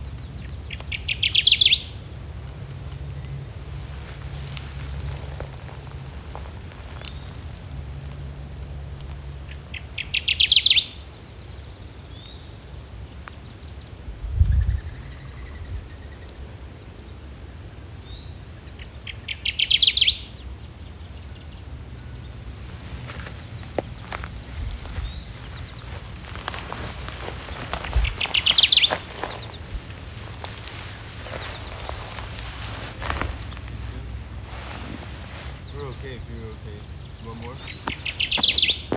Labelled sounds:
Kirtland's Warbler (Setophaga kirtlandii)
- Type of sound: song